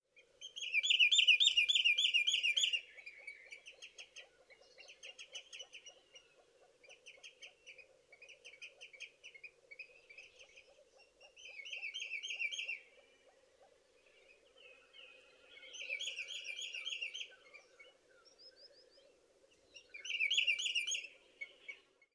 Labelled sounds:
Wood Sandpiper (Tringa glareola)
- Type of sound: song
- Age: adult
- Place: Vithatten, Skellefteå, Västerbottens län, Sweden
- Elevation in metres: 320
- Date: 2019-05-21 23:00